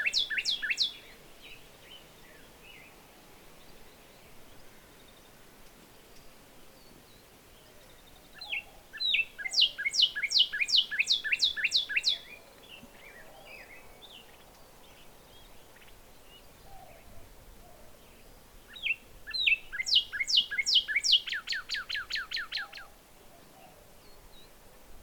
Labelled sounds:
Northern Cardinal (Cardinalis cardinalis)
- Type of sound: song